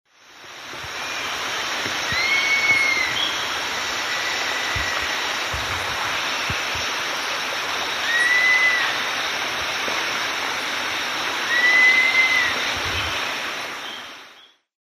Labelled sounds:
Purple-throated Cotinga (Porphyrolaema porphyrolaema)
- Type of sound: songs
- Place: Sucumbíos: 'La Selva Jungle Lodge', n bank Río Napo, Ecuador
- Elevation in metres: 220
- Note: Moore et al. 2013: Bird Sounds of Ecuador DVD 2 birds?